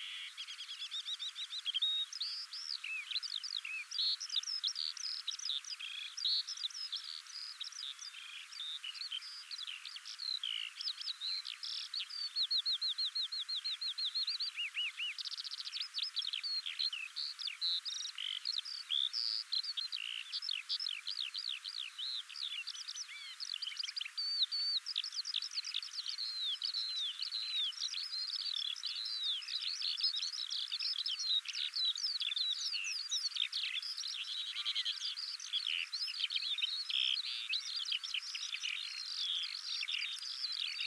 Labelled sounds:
Eurasian Skylark (Alauda arvensis)
- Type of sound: song